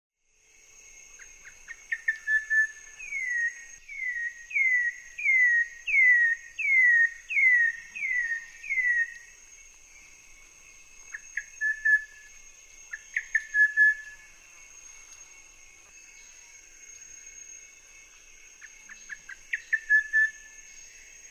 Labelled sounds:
Rufous-winged Illadopsis (Illadopsis rufescens)